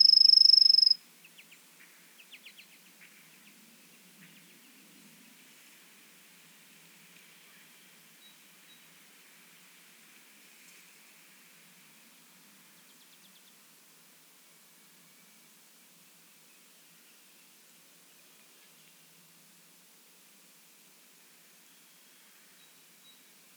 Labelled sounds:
Chipping Sparrow (Spizella passerina)
- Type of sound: song